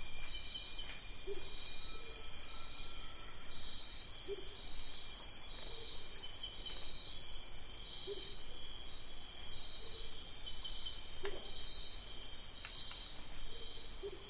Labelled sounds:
Rufous Motmot (Baryphthengus martii)
- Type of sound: song